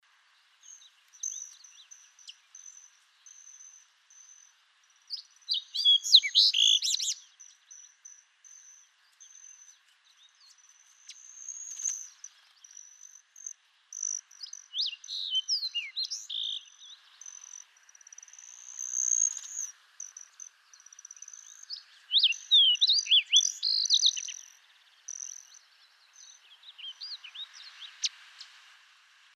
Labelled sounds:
Broad-tailed Hummingbird (Selasphorus platycercus)
- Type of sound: display flight with wing whine
- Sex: male
- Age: adult
- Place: Kingston Canyon, Toiyabe Range, Nevada, United States
- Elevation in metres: 2100
- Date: 2018-06-06 09:52
- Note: two display dives; loud Fox Sparrow does not help, but the terminal parts of the dives are audible at 0:11.5 and 0:19